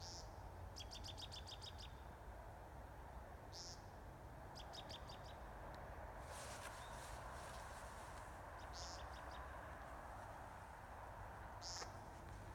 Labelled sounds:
American Woodcock (Scolopax minor)
- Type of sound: Pent, call
- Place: Massachusetts (near Falmouth), Barnstable County, Massachusetts, United States
- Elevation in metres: 10
- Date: 2017-05-12 20:00
- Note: Crane W.M.A. South - Listening for nightjars at dusk, Woodcocks are peenting and displaying all around beginning at 8:00 P.M